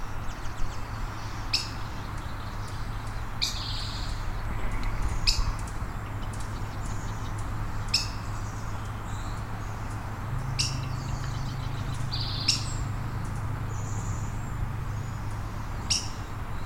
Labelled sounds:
Black-headed Grosbeak (Pheucticus melanocephalus)
- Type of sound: call